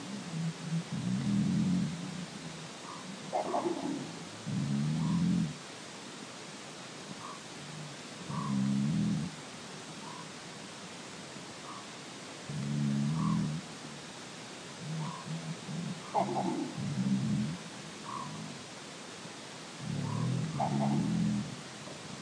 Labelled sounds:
African Scops Owl (Otus senegalensis)
- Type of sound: call